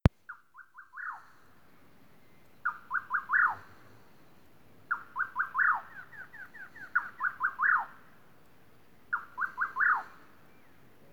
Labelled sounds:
Rufous Nightjar (Antrostomus rufus)
- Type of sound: song
- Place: Tacuaruzú, Misiónes, Argentina
- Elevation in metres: 170
- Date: 2016-10-01 05:30
- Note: Individuo registrado mientras vocalizaba en un sector de transcisión entre capuera, plantación de pino, y un pequeño remanente de vegetación selvática a 10 metros de distancia aproximadamente del camino hacia la localidad de Tacuaruzú Misiones